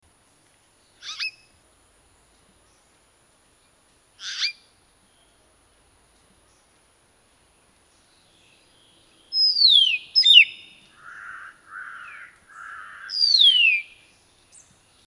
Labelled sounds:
Southern Hill Myna (Gracula indica)
- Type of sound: call, song
- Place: Kitulgala, Sri Lanka
- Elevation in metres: 80
- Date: 2014-03-26 17:00
- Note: natural vocalization; two calls and two songs from an adult bird perched on top of a large tree adjacent to a small village and tea plantations